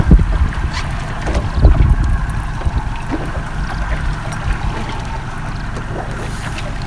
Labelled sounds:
Craveri's Murrelet (Synthliboramphus craveri)
- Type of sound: call
- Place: United States
- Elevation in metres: -890
- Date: 2023-05-21 10:00